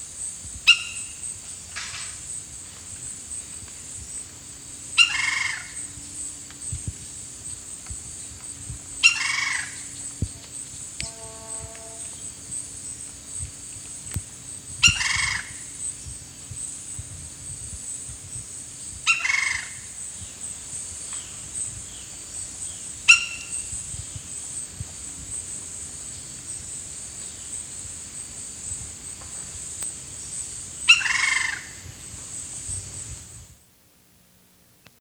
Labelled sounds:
Lineated Woodpecker (Dryocopus lineatus)